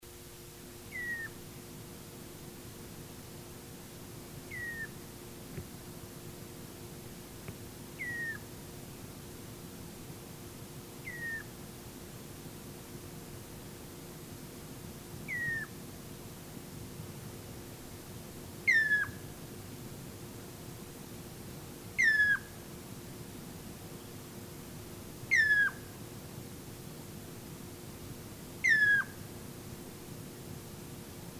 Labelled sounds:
Chestnut-crowned Antpitta (Grallaria ruficapilla)
- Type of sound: call
- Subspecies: albiloris
- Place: Cajamarca: between Llama and Huambos, Peru
- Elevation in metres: 2900
- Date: 1987-05-23
- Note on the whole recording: Ref. tape 6A 479-,-518